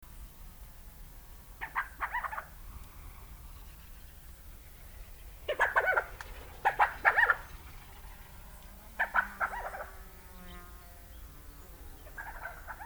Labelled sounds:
Crowned Sandgrouse (Pterocles coronatus)
- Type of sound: flight call
- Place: Tata, Guelmim-Es Semara, Morocco
- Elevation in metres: 600
- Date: 2000-03-08 08:00